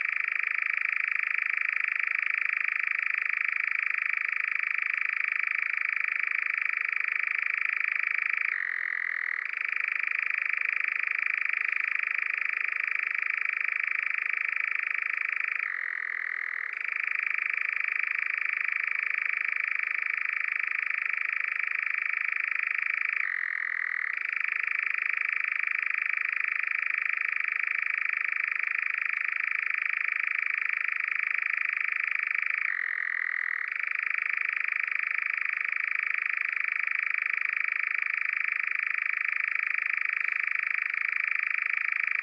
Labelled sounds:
European Nightjar (Caprimulgus europaeus)
- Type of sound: song